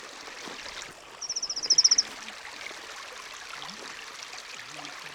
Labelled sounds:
Brown Accentor (Prunella fulvescens)
- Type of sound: call, long trill
- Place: Mankhan, Khovd, Mongolia
- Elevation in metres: 3100
- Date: 2022-08-26 09:00